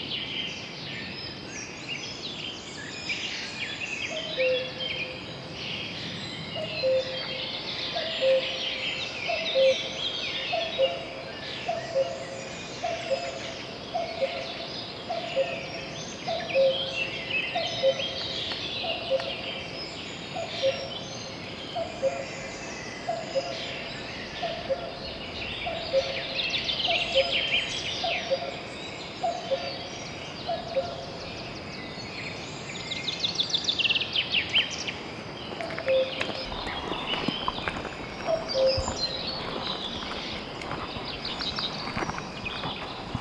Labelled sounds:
Common Cuckoo (Cuculus canorus)